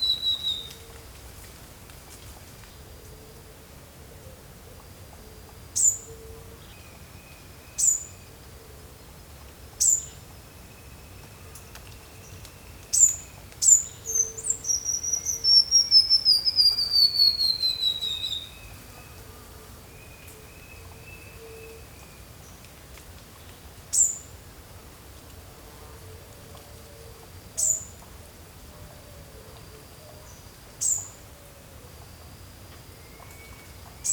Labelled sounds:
White-rimmed Warbler (Myiothlypis leucoblephara)